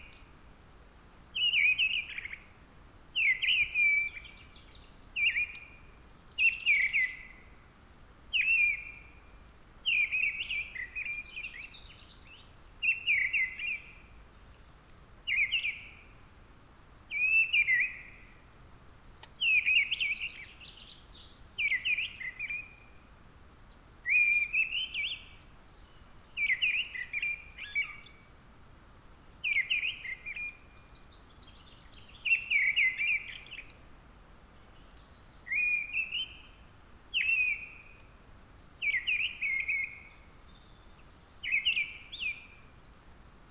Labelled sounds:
Mistle Thrush (Turdus viscivorus)
- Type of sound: song